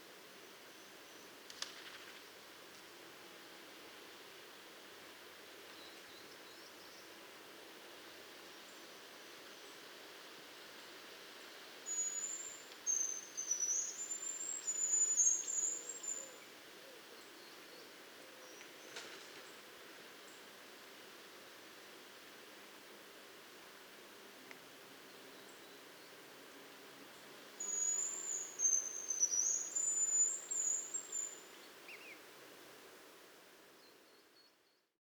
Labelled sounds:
Hazel Grouse (Tetrastes bonasia)